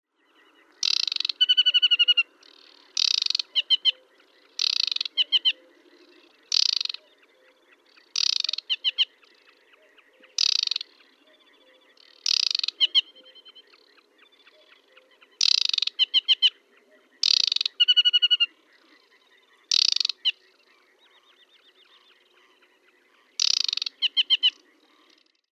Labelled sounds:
Aquatic Warbler (Acrocephalus paludicola)
- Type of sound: song
- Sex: male
- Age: adult
- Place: Biebrza and Narew Valley, Poland
- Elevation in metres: 110
- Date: 2020-05-23 10:00